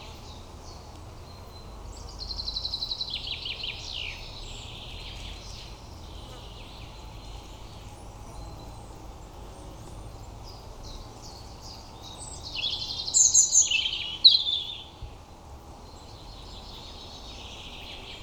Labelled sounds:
European Robin (Erithacus rubecula)
- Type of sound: song